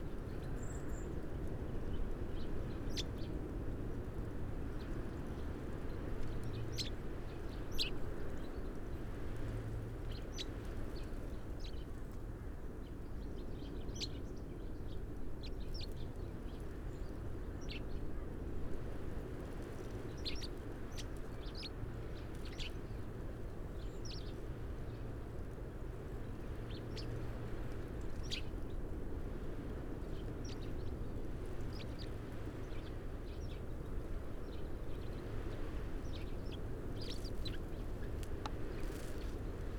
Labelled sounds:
Eurasian Tree Sparrow (Passer montanus)
- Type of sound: call